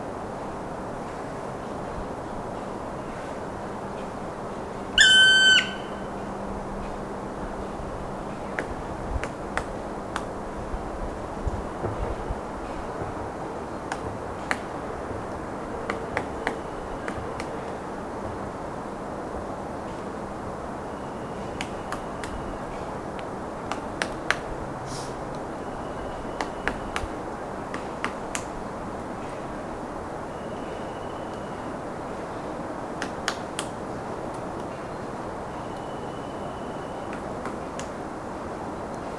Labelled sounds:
Black Woodpecker (Dryocopus martius)
- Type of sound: call